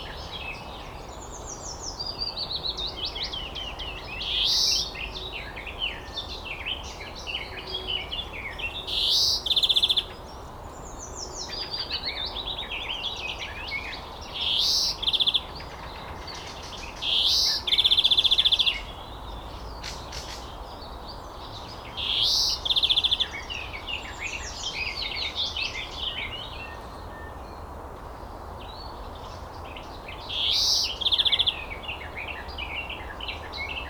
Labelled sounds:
European Greenfinch (Chloris chloris)